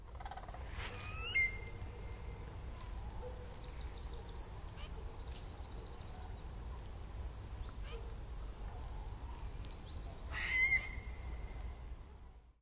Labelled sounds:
Eurasian Curlew (Numenius arquata)
- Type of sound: flight call
- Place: Radziądz, trzebnicki, Lower Silesian Voivodeship, Poland
- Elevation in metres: 100
- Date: 2012-10-04 22:07